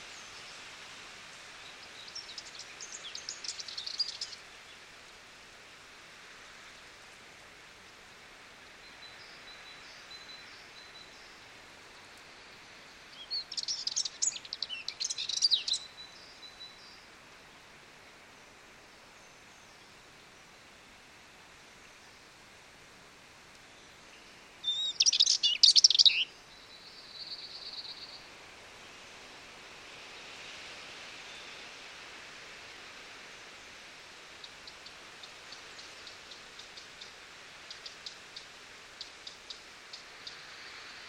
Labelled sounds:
Eastern Subalpine Warbler (Curruca cantillans)
- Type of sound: song